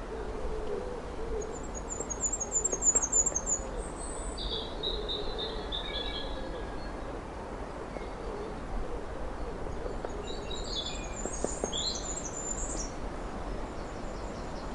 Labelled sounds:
Goldcrest (Regulus regulus)
- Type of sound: song